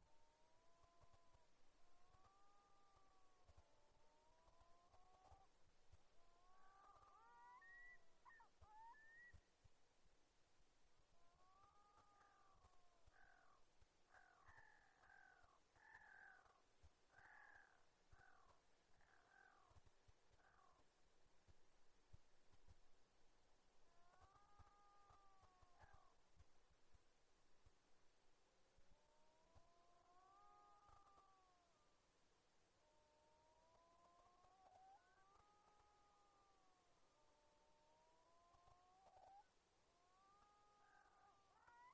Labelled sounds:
Pacific Loon (Gavia pacifica)
- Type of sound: call